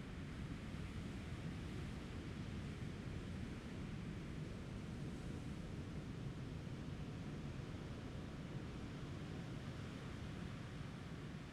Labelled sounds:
Grey Petrel (Procellaria cinerea)
- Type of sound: song